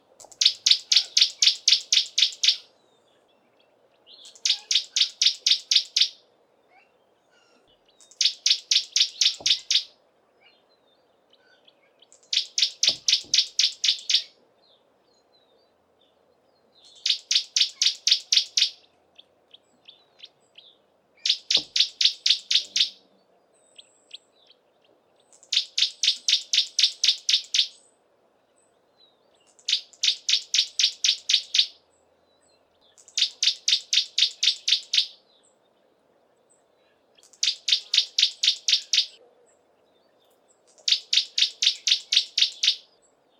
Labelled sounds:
Green-backed Camaroptera (Camaroptera brachyura)
- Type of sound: call
- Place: Ndlambe Local Municipality (near Bathurst), Sarah Baartman District Municipality, Eastern Cape, South Africa
- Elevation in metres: 420
- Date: 2023-01-21 11:00